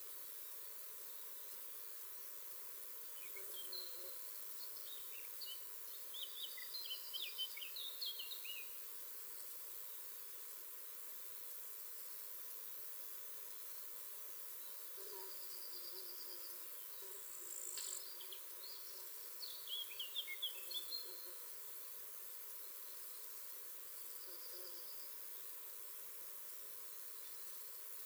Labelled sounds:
Eurasian Blackcap (Sylvia atricapilla)
- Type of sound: song